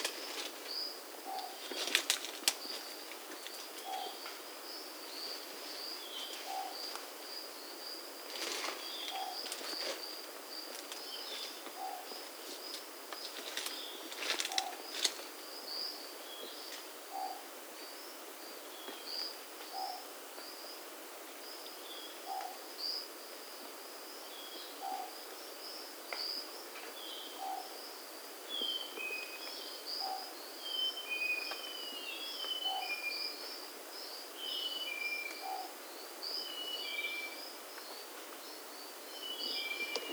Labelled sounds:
Long-whiskered Owlet (Xenoglaux loweryi)
- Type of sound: song
- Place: Yambrasbamba District (near Yambrasbamba), Bongará Province, Amazonas, Peru
- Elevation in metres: 2200
- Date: 2023-03-13 18:15
- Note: Natural vocalizaition of an unseen bird singing at dusk